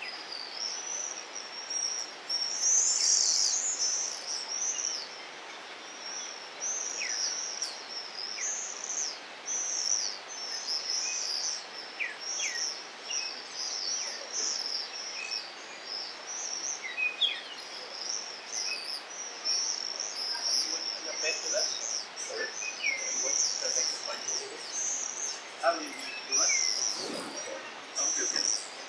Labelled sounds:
African Black Swift (Apus barbatus)